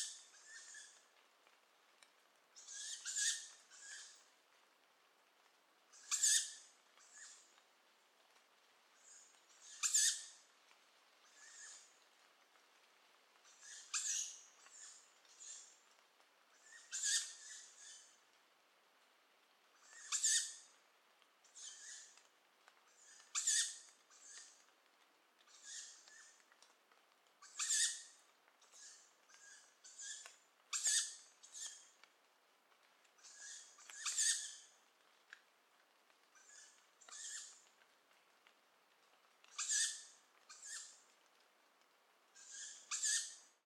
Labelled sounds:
Tawny Owl (Strix aluco)
- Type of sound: begging call